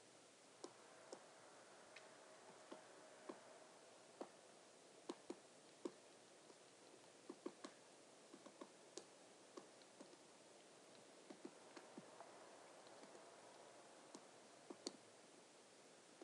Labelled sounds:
Eurasian Three-toed Woodpecker (Picoides tridactylus)
- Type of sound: drumming